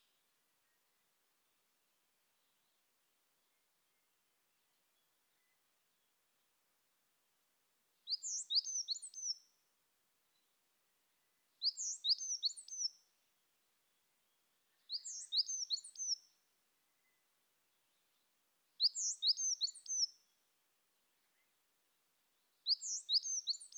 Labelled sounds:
Yellow-bellied Tit (Pardaliparus venustulus)
- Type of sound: song